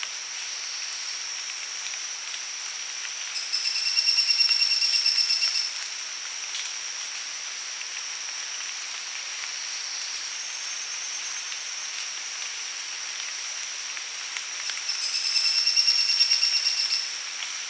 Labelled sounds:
Philippine Pygmy Woodpecker (Yungipicus maculatus)
- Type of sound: song